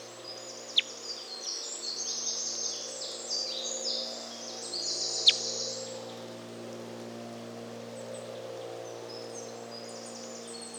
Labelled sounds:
Red Crossbill (Loxia curvirostra)
- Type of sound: call, flight call
- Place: Gambaiseuil, Yvelines, Île-de-France, France
- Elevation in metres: 150
- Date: 2020-07-19 07:00